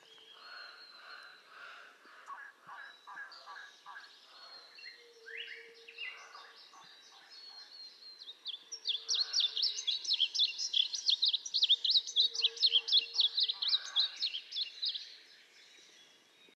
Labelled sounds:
Varied Bunting (Passerina versicolor)
- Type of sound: song